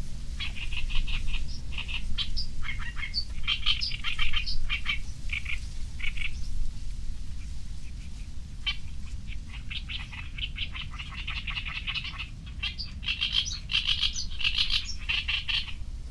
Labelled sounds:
Oriental Reed Warbler (Acrocephalus orientalis)
- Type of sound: song